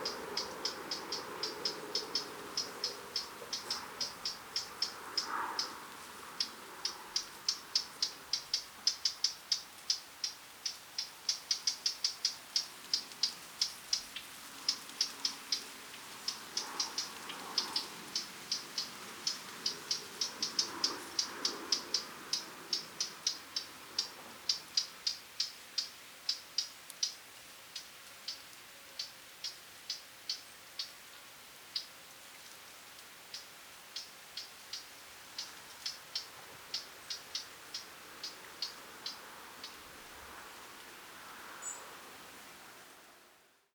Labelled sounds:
Eurasian Blackcap (Sylvia atricapilla)